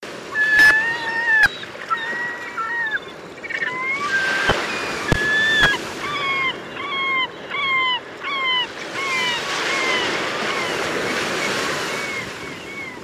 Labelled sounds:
Slaty-backed Gull (Larus schistisagus)
- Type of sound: call, long call
- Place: Matsuho Port, Hokkaido Prefecture, Japan
- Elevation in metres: 0
- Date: 2015-01-22 12:30